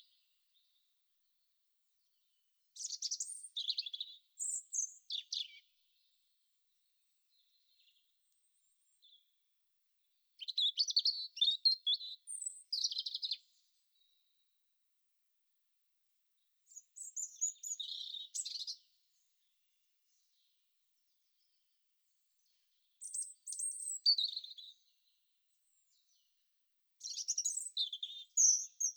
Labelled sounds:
European Robin (Erithacus rubecula)
- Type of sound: dawn song